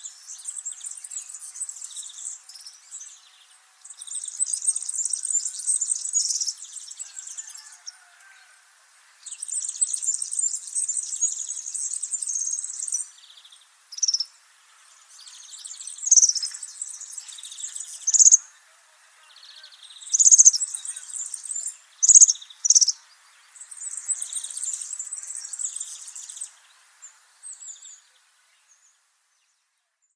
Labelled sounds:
European Serin (Serinus serinus)
- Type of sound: song